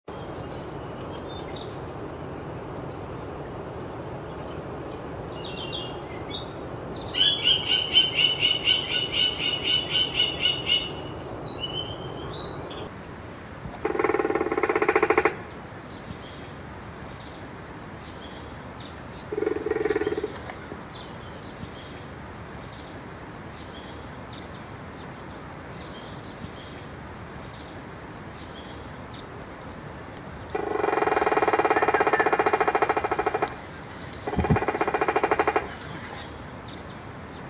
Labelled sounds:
Pale-headed Woodpecker (Gecinulus grantia)
- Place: Tingtibi, Zhemgang, Bhutan
- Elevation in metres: 550
- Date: 2021-03-21 09:00